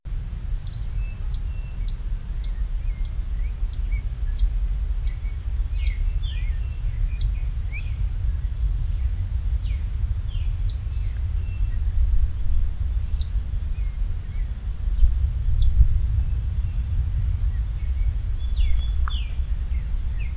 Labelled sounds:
Fork-tailed Flycatcher (Tyrannus savana)
- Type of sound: call
- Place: Finca Bayano (La Jagua Marsh), Panama
- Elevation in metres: 0
- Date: 2017-05-14 12:42